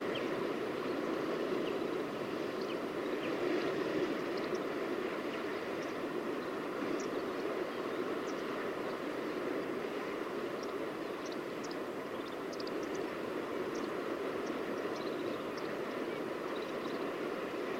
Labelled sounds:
Yellowhammer (Emberiza citrinella)
- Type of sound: call
- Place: Landsort, Sweden
- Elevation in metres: 50
- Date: 2012-10-22
- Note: Migrating bird overhead